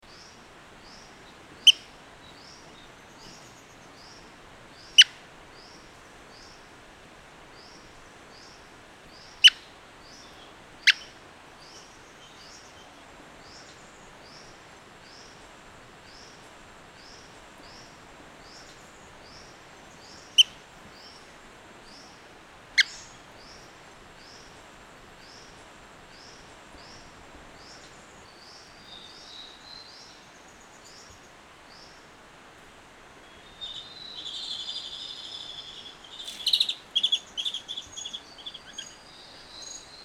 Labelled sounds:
Sapayoa (Sapayoa aenigma)
- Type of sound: call
- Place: Ibe Igar Trail, Nusagandi, Panama Province, Panama
- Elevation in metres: 100
- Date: 2013-03-16 08:00